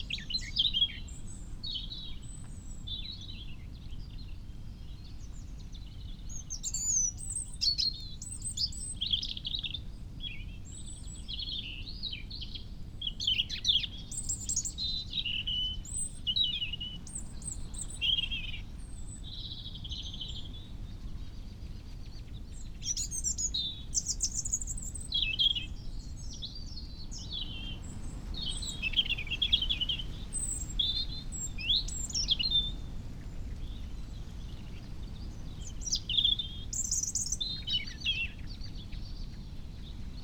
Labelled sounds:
European Robin (Erithacus rubecula)
- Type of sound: song